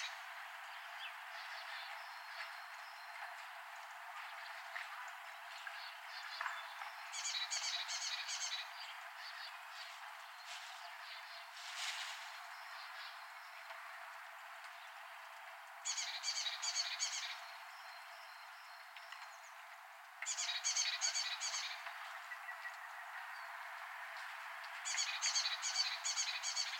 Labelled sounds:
Eurasian Blue Tit (Cyanistes caeruleus)
- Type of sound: call